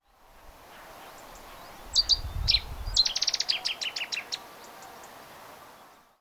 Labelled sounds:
Cetti's Warbler (Cettia cetti)
- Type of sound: song
- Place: Marjal dels Moros (Sagunt), Valencia, Comunidad Valenciana, Spain
- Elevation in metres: 0
- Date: 2021-02-15 12:10
- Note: Campos abandonados con vegetación muy espesa cerca de la marjal